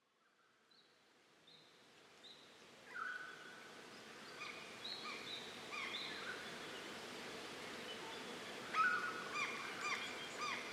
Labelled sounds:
Noisy Friarbird (Philemon corniculatus)
- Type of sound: call, song
- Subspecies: monachus
- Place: Coorongooba campground, Wollemi NP, New South Wales, Australia
- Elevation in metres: 280
- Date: 2019-03-04 09:30
- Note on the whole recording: Long cut containing a variety of calls and song